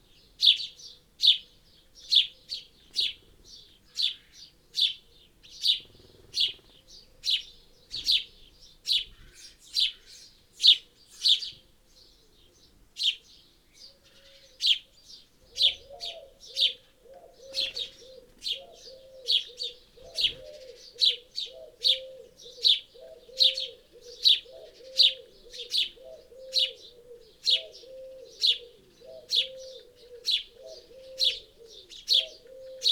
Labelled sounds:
Eurasian Tree Sparrow (Passer montanus)
- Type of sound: call